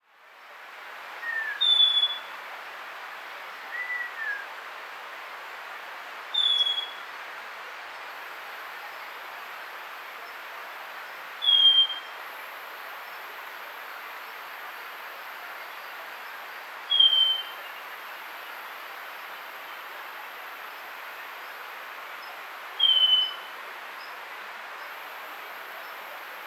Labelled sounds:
Southern Nightingale-Wren (Microcerculus marginatus)
- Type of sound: song
- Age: adult
- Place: Otongachi Reserve, Ecuador
- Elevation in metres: 850
- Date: 2023-07-11 15:30